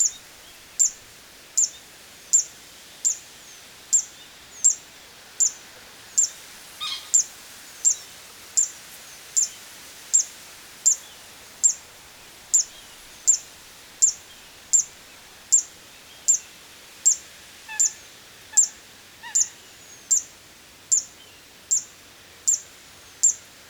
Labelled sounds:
Zitting Cisticola (Cisticola juncidis)
- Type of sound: flight call